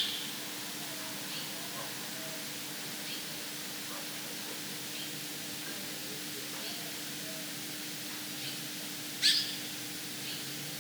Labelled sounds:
Austral Thrush (Turdus falcklandii)